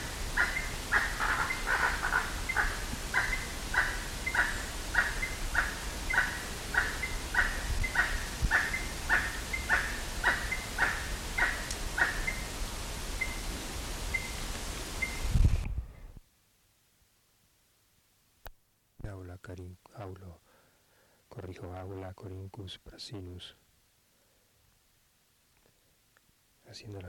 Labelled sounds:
White-throated Toucanet (Aulacorhynchus albivitta)
- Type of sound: song